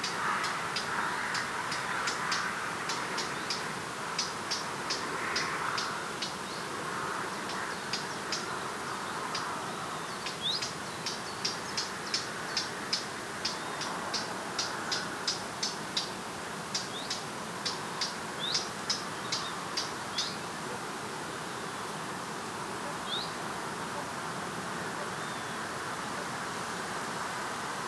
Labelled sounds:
Eurasian Blackcap (Sylvia atricapilla)
- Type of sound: call